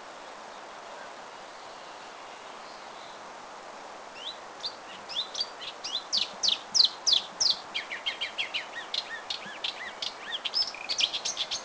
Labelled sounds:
Marsh Warbler (Acrocephalus palustris)
- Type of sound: song